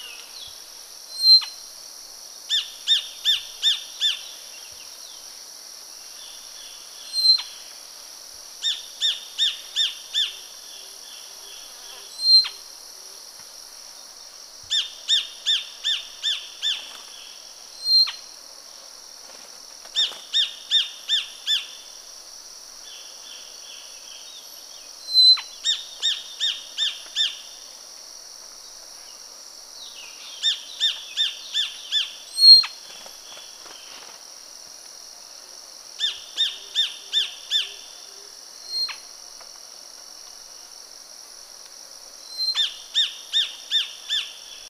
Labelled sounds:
Sacred Kingfisher (Todiramphus sanctus)
- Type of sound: song